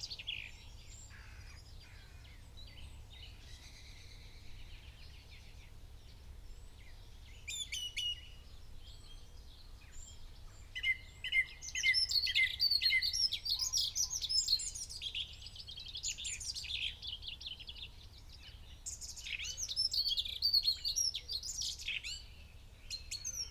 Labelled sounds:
Song Thrush (Turdus philomelos)
- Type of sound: song